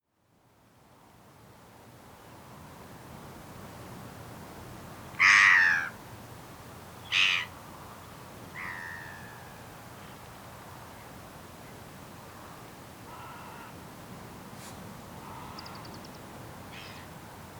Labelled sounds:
Black-headed Gull (Chroicocephalus ridibundus)
- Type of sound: call
- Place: Santa Maria (near Tavira), Tavira, Faro, Portugal
- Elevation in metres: 0
- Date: 2019-12-04 11:19